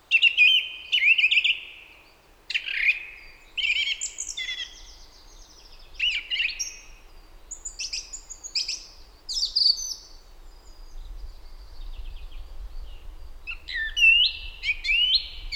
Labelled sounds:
Song Thrush (Turdus philomelos)
- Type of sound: song